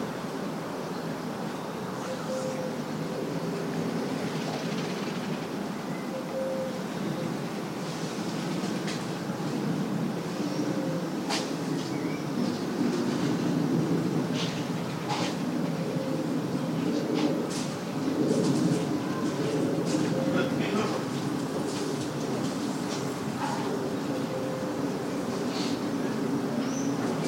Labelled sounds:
Common Swift (Apus apus)
- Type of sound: call